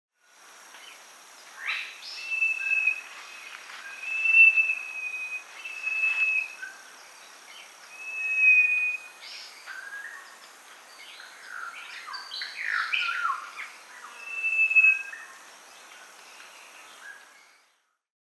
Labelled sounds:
Bougainville Monarch (Monarcha erythrostictus)
- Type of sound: call
- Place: Near Tohei, Kunua District, Autonomous Region of Bougainville, Papua New Guinea
- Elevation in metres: 275
- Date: 2019-10-17 07:45